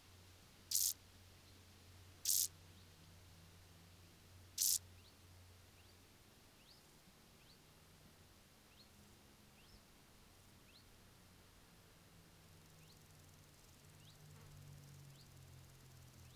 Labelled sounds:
Field Grasshopper (Chorthippus brunneus)